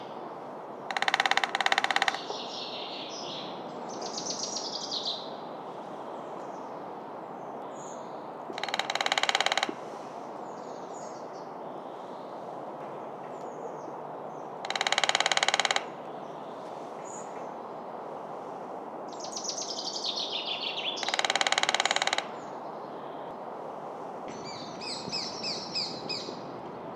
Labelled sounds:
Lesser Spotted Woodpecker (Dryobates minor)
- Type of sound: drumming
- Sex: male
- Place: Umeå, Umeå Municipality, Västerbottens län, Sweden
- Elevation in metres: 3
- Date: 2019-04-04 07:30